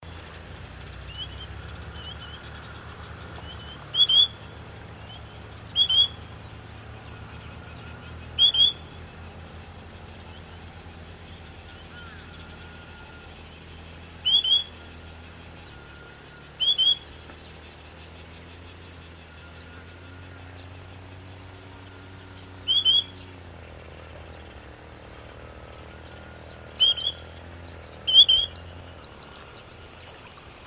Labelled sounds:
Grey-tailed Tattler (Tringa brevipes)
- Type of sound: call
- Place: Kin, Okinawa Prefecture, Japan
- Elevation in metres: 20
- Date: 2014-08-23 08:00
- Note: Same bird as XC192308. Second bird calling in background